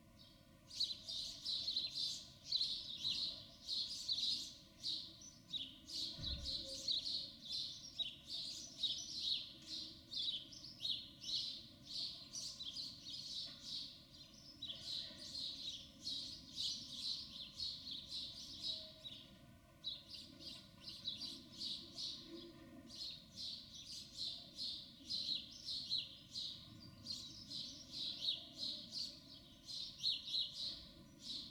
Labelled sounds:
House Sparrow (Passer domesticus)